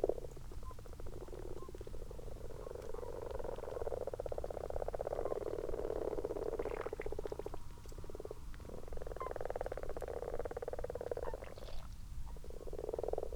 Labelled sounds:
Common Frog (Rana temporaria)
- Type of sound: advertisement call